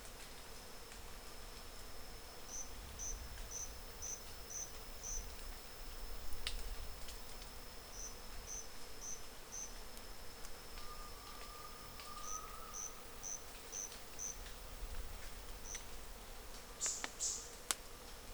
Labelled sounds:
Undulated Tinamou (Crypturellus undulatus)
- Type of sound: song